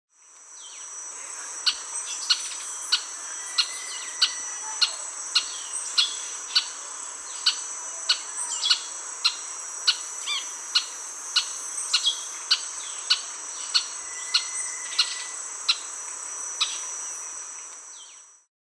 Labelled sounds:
Grey-capped Flycatcher (Myiozetetes granadensis)
- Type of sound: call
- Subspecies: occidentalis
- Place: Esmeraldas: Playa de Oro, village and vicinity, Río Santiago, Ecuador
- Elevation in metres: 60